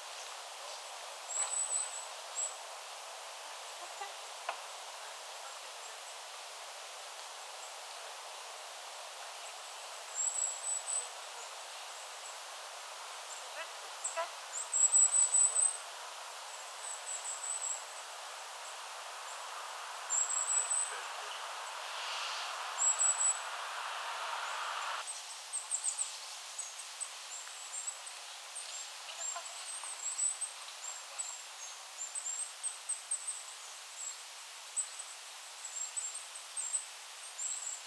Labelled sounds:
Goldcrest (Regulus regulus)